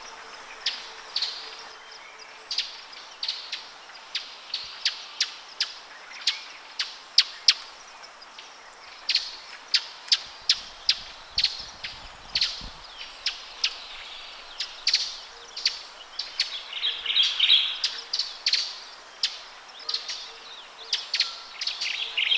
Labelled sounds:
Evergreen Forest Warbler (Bradypterus lopezi)